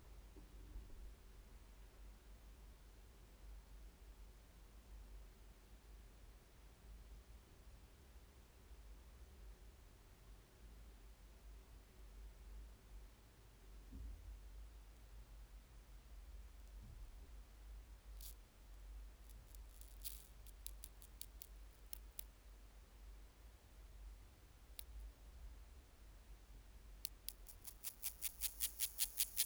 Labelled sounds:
Gomphocerus sibiricus
- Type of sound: calling song